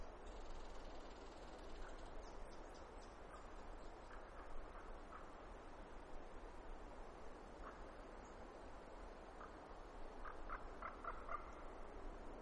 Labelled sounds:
Northern Raven (Corvus corax)
- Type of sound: call
- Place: Walker Lake North, Alaska, United States
- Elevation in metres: 214
- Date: 2014-07-02